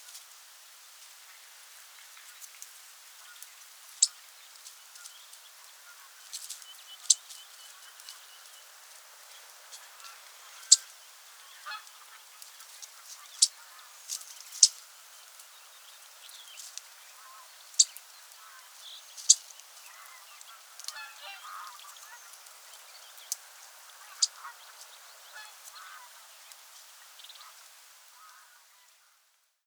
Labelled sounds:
Cetti's Warbler (Cettia cetti)
- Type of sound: call